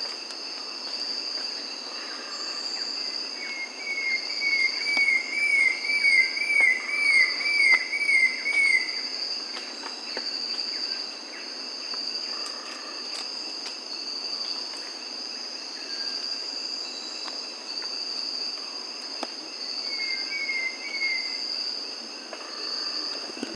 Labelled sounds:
Black-throated Antshrike (Frederickena viridis)
- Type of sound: song